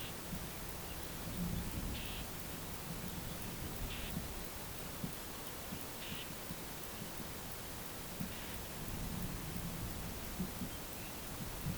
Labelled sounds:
Common Whitethroat (Curruca communis)
- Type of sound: alarm call